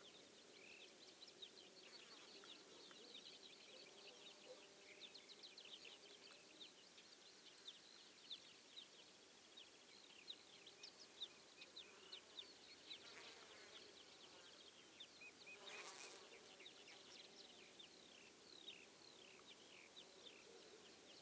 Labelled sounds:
Isabelline Wheatear (Oenanthe isabellina)